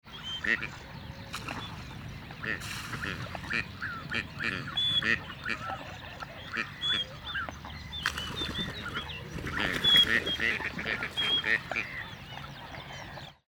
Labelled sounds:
Gadwall (Mareca strepera)
- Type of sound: call, song
- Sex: female, male
- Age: adult
- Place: Gmina Urszulin, Powiat włodawski, lubelskie, Poland
- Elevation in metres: 170
- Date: 2020-05-01 10:30